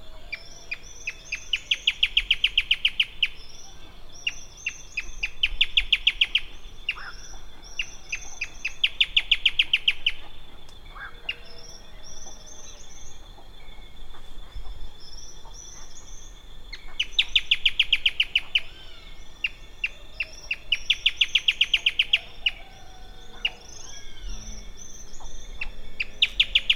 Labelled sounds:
Band-tailed Hornero (Furnarius figulus)
- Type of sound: dawn song